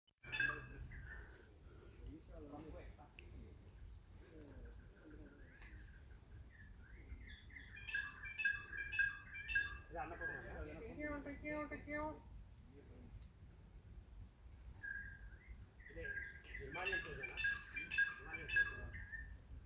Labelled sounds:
Greater Racket-tailed Drongo (Dicrurus paradiseus)
- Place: rail corridor near clementi forest, Singapore
- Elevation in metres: 40
- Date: 2021-02-12 09:30
- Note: Need help to identify this bird call